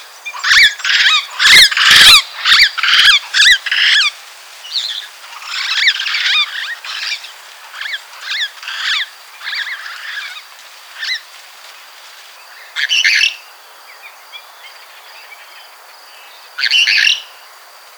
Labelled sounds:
Long-tailed Glossy Starling (Lamprotornis caudatus)
- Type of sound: song